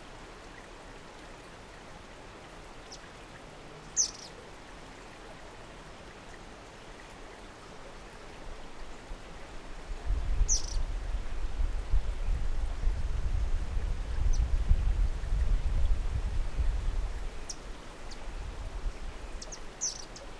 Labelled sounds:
Cinnamon Flycatcher (Pyrrhomyias cinnamomeus)
- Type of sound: duet